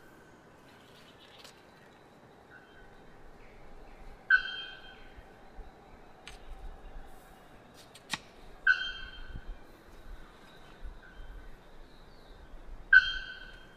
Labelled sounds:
Bare-throated Bellbird (Procnias nudicollis)
- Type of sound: song